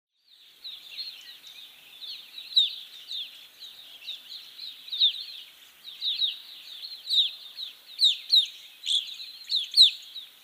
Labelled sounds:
Evening Grosbeak (Hesperiphona vespertina)
- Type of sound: call
- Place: Mount Laguna, Noble Canyon trail, San Diego County, California, United States
- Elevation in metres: 1700
- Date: 2020-03-21 08:12
- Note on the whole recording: a spread-out flock of a dozen or more